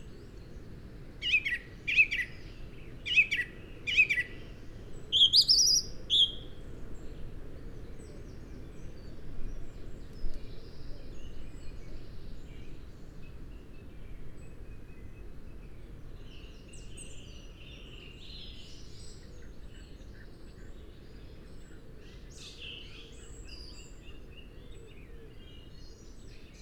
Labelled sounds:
Song Thrush (Turdus philomelos)
- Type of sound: song